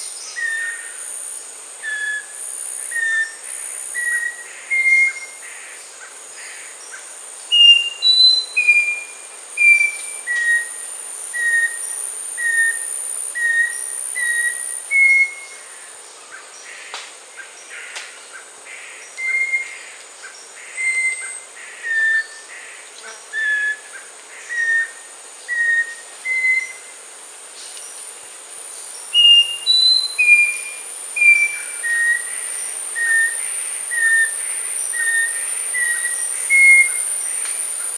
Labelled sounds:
Southern Nightingale-Wren (Microcerculus marginatus)
- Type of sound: song